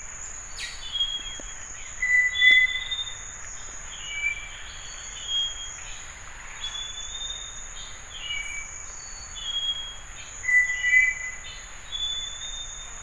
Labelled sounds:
Rufous-breasted Antthrush (Formicarius rufipectus)
- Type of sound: song
- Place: Darien Cana, Panama
- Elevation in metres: 600
- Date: 1995-04-15
- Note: ID certainty 100%. (Archiv. tape 28 side B track 10 seq. A)